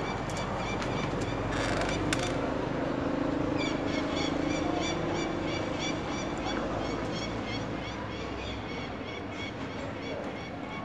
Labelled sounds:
Peregrine Falcon (Falco peregrinus)
- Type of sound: flight call